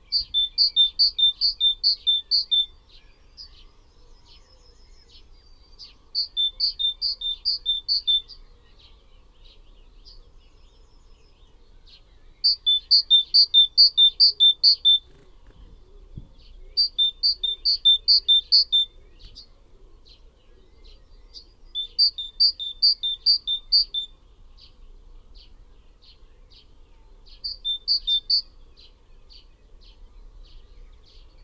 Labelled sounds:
Great Tit (Parus major)
- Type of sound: song